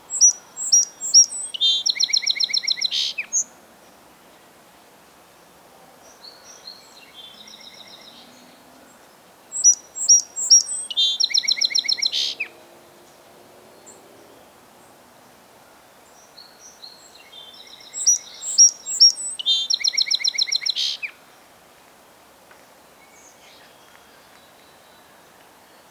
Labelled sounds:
Song Sparrow (Melospiza melodia)
- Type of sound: song